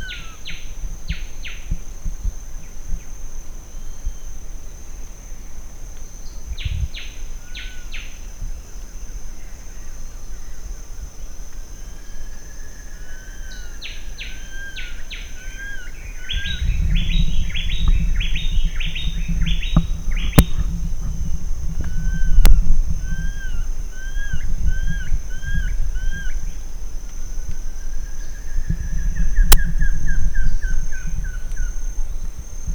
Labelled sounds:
Long-billed Woodcreeper (Nasica longirostris)
- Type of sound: song